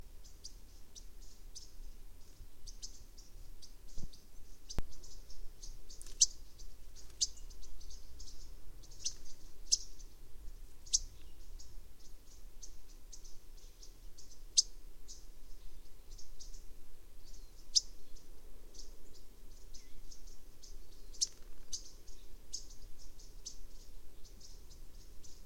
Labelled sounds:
Audubon's Warbler (Setophaga auduboni)
- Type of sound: call
- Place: Cuajimoloyas, Oaxaca, Mexico
- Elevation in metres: 3100
- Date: 2014-02-04 09:00